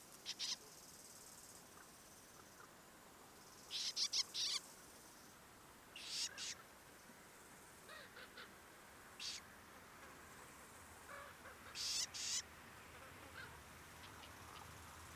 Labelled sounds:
Red-backed Shrike (Lanius collurio)